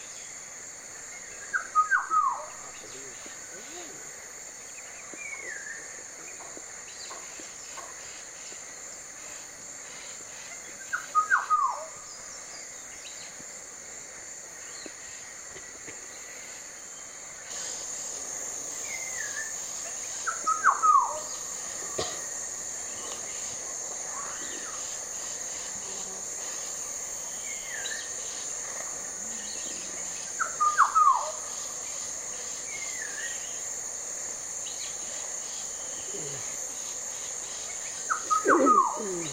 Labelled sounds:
Brown Oriole (Oriolus szalayi)
- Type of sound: call
- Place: Karawari Lodge, East Sepik Province, Papua New Guinea
- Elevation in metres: 50
- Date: 2017-09-30 11:00
- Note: Calling by flowering tree at airstrip